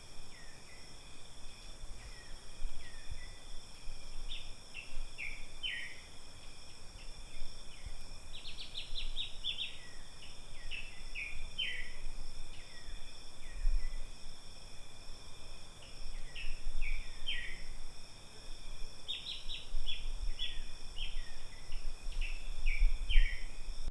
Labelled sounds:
Red-tailed Greenbul (Criniger calurus)